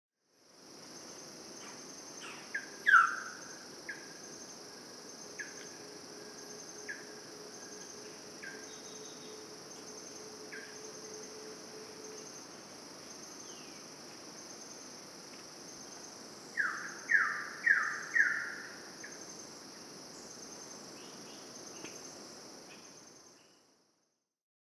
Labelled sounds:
Wilson's Bird-of-paradise (Diphyllodes respublica)
- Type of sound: call, song
- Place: Kota Waisai, Kabupaten Raja Ampat, Papua Barat, Indonesia
- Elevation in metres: 30
- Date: 2019-08-27 08:00